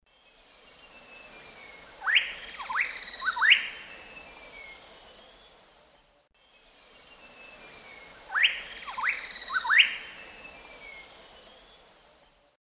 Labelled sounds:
Plain-tailed Wren (Pheugopedius euophrys)
- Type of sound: song
- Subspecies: euophrys
- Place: Pichincha: 1-4 km SSW of Tandayapa, Ecuador
- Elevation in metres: 2200
- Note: Moore et al. 2013: Bird Sounds of Ecuador DVD Single bird. Looped once